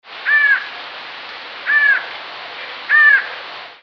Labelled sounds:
Variable Antshrike (Thamnophilus caerulescens)
- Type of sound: call
- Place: Iguazu National Park, Misiones, Argentina
- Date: 1998-08-07